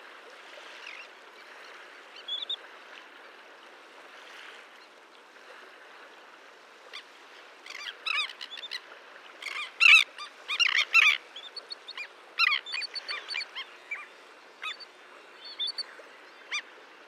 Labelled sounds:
Royal Tern (Thalasseus maximus)